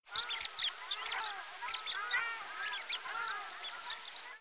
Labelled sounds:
Red-necked Stint (Calidris ruficollis)
- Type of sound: flight call
- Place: Beloye Ozero, Dzhidinsky District, Buryatia, Russian Federation
- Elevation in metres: 600
- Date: 2009-09-01 09:00
- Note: Mixed flock of Red-necked and Little Stints. The calls of the Red-necked stints are distinctly lower-pitched